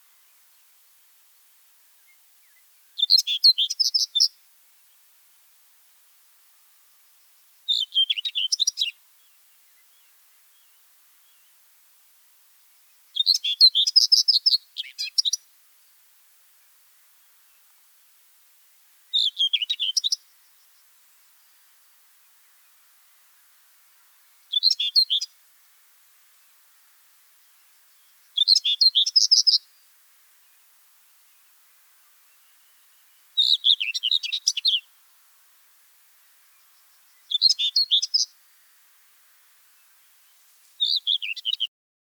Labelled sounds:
Common Whitethroat (Curruca communis)
- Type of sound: song